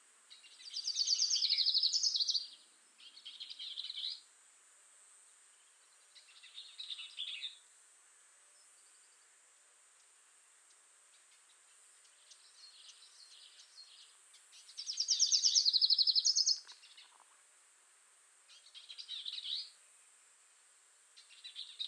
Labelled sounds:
Lucy's Warbler (Leiothlypis luciae)
- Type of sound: song